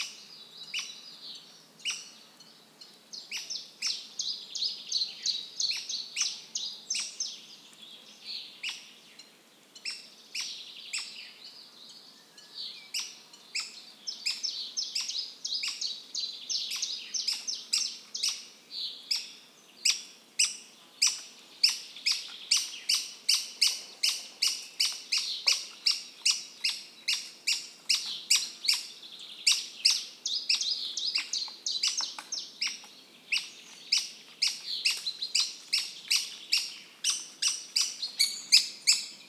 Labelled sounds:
Great Spotted Woodpecker (Dendrocopos major)
- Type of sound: call